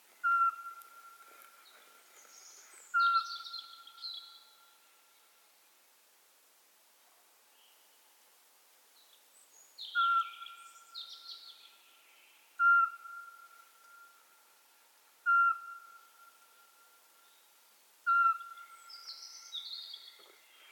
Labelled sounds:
Eurasian Pygmy Owl (Glaucidium passerinum)
- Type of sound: song